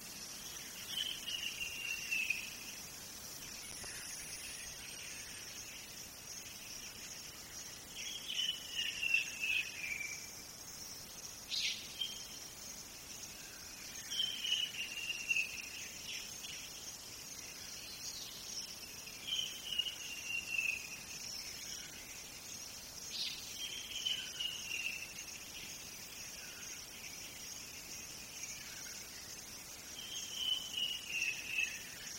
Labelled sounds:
Moustached Babbler (Malacopteron magnirostre)
- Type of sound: call, song
- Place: Borneo Rainforest Lodge, Danum Valley, Sabah, Borneo, Malaysia
- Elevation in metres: 170
- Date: 2015-04-15 08:30